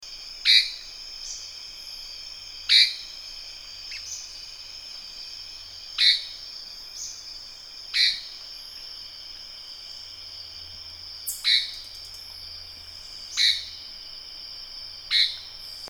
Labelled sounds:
Western Woodhaunter (Automolus virgatus)
- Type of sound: call
- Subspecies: cordobae
- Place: RNA Arrierito Antioqueño, Anorí, Antioquia, Colombia
- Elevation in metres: 1450
- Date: 2011-06-16 17:20